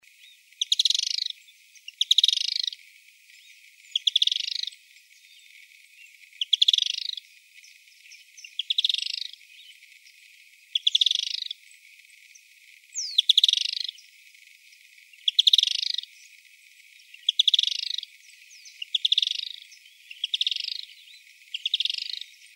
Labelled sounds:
Firewood-gatherer (Anumbius annumbi)
- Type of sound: call
- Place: Pousada da Limeira, Vargem Bonita, Minas Gerais, Brazil
- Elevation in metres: 800
- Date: 2018-08-05 15:00
- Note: A pair in the nest